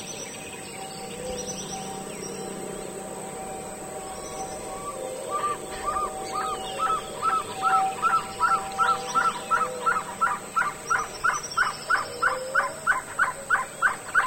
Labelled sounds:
Russet-throated Puffbird (Hypnelus ruficollis)
- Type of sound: song
- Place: Betulia, Santander Department, Colombia
- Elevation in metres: 190
- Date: 2014-02-12 07:00